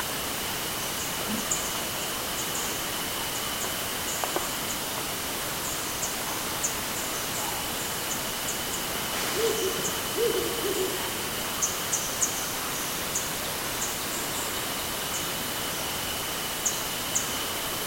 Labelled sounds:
African Wood Owl (Strix woodfordii)
- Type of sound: call